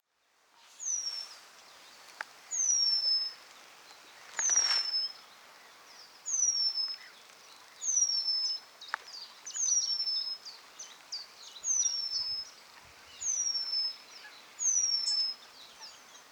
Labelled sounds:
Eurasian Penduline Tit (Remiz pendulinus)
- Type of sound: call, song
- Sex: female, male
- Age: adult
- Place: Gmina Narewka (near Maruszka), Hajnówka County, Podlaskie Voivodeship, Poland
- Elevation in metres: 140
- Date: 2023-04-11 13:11